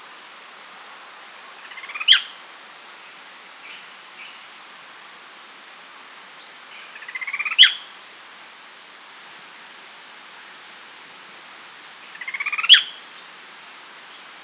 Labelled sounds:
Greyish Mourner (Rhytipterna simplex)
- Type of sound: call, song
- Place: Rio Cristina, Sertão de Barra do Una, São Sebastião, São Paulo, Brazil
- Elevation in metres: 30
- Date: 2000-04-29 07:50
- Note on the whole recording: DCB 312-3